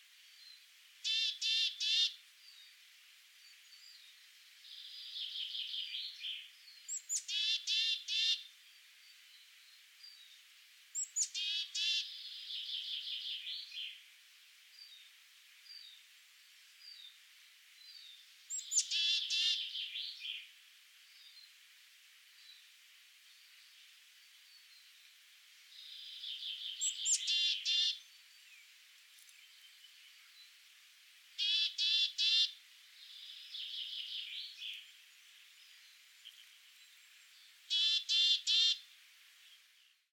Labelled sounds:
Willow Tit (Poecile montanus)
- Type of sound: alarm call